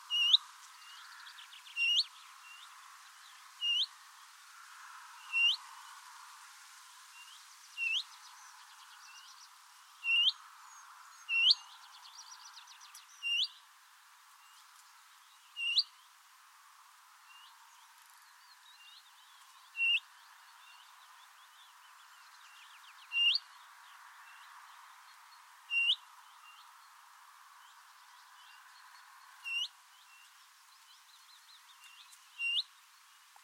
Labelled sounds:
Willow Warbler (Phylloscopus trochilus)
- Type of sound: call